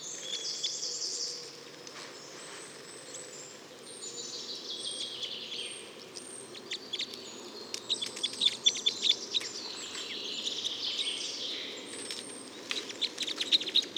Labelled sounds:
Red Crossbill (Loxia curvirostra)